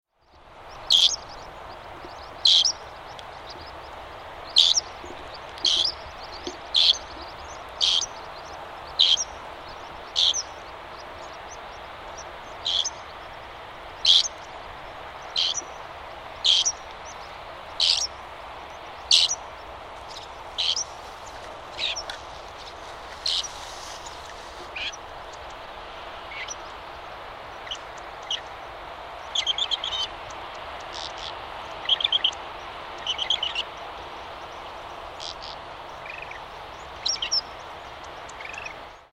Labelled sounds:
Iberian Grey Shrike (Lanius meridionalis)
- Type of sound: call, + varied vocalizations
- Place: Chaira trasduna, Artes, Ribeira Galicia, Spain
- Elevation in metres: 10
- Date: 2022-10-12 10:30